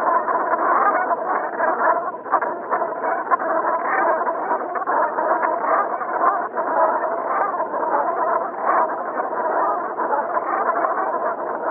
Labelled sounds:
Brant Goose (Branta bernicla)